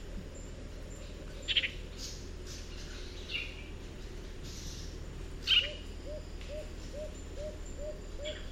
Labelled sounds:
Golden-bellied White-eye (Zosterops uropygialis)
- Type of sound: call
- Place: Kei Kecil, Kabupaten Maluku Tenggara, Maluku, Indonesia
- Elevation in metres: 30
- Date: 2017-08-18 07:30